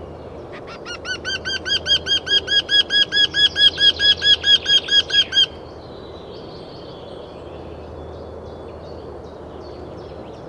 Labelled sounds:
Eurasian Wryneck (Jynx torquilla)
- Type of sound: song